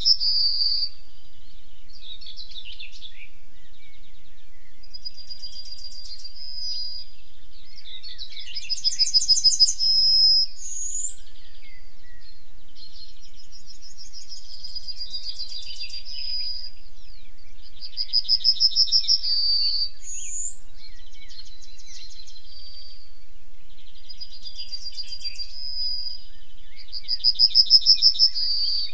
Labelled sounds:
Yellowhammer (Emberiza citrinella)
- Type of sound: song